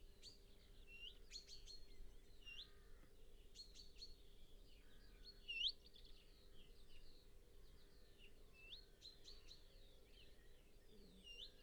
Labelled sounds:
Willow Warbler (Phylloscopus trochilus)
- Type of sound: call, song
- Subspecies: trochilus
- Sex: female, male
- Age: adult
- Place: Ryedale District (near Weaverthorpe), North Yorkshire, England, United Kingdom
- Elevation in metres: 130
- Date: 2023-06-03 06:04
- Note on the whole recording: Willow warbler call ... not edited ... background noise ... both birds visiting nest